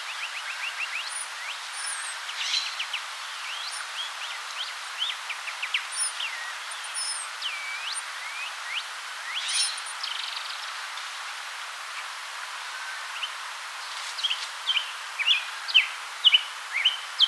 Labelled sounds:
Black-headed Grosbeak (Pheucticus melanocephalus)